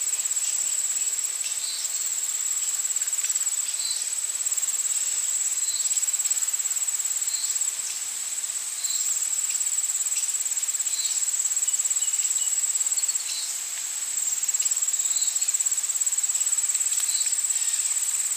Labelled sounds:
Warbling Vireo (Vireo gilvus)
- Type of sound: call